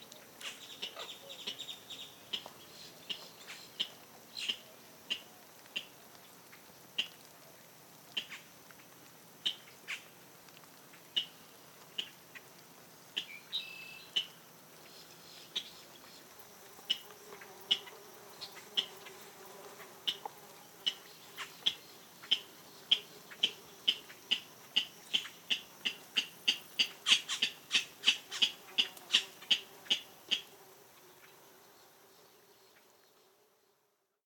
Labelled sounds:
Clapper Rail (Rallus crepitans)
- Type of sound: call
- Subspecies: crepitans
- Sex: female
- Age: adult
- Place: Skidaway Island, Chatham County, GA USA, United States
- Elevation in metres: 0
- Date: 2020-06-18 07:30
- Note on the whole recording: This is a low frequency 'kek', a common call, but at a lower frequency level than some. It is in two sequences measured and accelerating